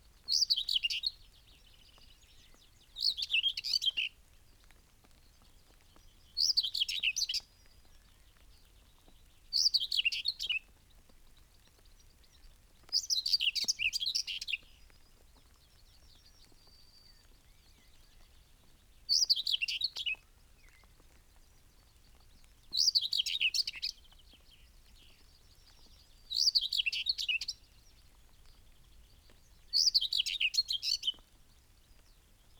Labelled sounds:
Common Whitethroat (Curruca communis)
- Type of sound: song